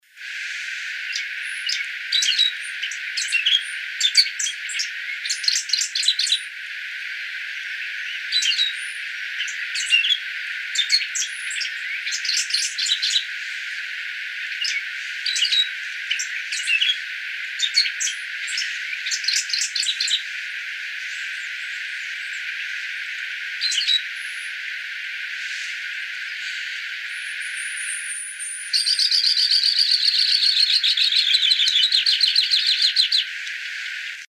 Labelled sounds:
Large-footed Finch (Pezopetes capitalis)
- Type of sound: song
- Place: Dantica Lodge, San Gerardo de Dota, Dota, Cartago, Costa Rica
- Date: 2008-11-25